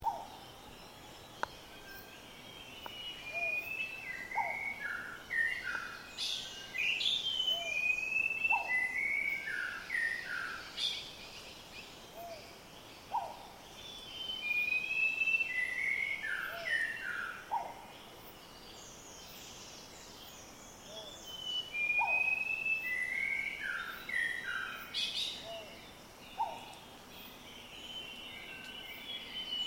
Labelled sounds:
Visayan Shama (Copsychus superciliaris)
- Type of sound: song
- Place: Negros; Mt. Canlaon, Philippines
- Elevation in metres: 800
- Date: 2010-05-01
- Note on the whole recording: Previously published on AVoCet as AV10663. Certainty: 100%. ID determined by: not specifically indicated; recordist normally sees birds recorded and indicates if any question; distinctive. GPS: estimate from Google Earth